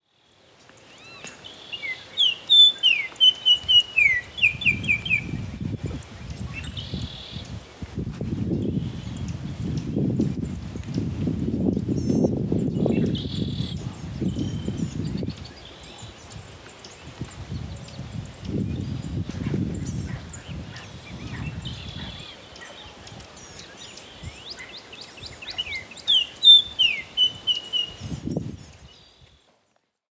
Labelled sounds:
Altamira Oriole (Icterus gularis)
- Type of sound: song
- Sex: male
- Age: adult
- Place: Salineno Wildlife Preserve, Starr County, Texas, United States
- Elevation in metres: 60
- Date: 2022-02-22 8:45
- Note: natural vocalization of bird coming into a feeder